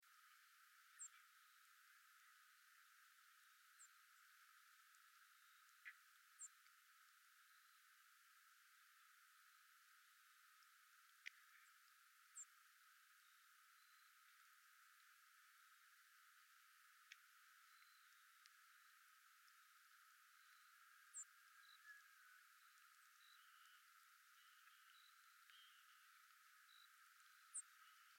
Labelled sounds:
Savannah Sparrow (Passerculus sandwichensis)
- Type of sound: call
- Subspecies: brunnescens
- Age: adult
- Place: Humedal de San Bernardino, Mexico
- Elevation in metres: 2200
- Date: 2021-10-18 18:30